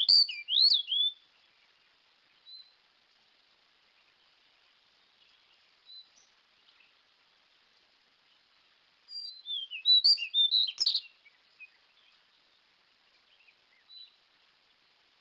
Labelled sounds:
White-bellied Blue Robin (Sholicola albiventris)
- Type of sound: song